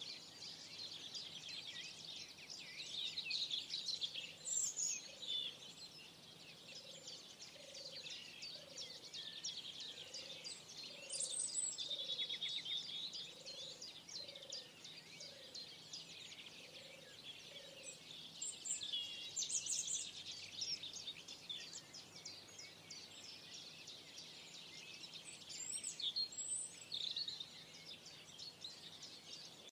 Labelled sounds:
European Turtle Dove (Streptopelia turtur)
- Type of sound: song